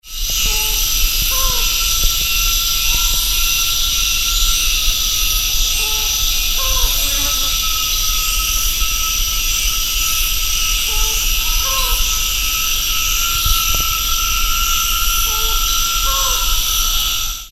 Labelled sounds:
Lined Forest Falcon (Micrastur gilvicollis)
- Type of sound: song
- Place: Pantiacolla Lodge, Manu, Madre de Dios, Peru
- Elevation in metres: 450
- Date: 2008-09-14 15:15
- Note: terrible insect noise!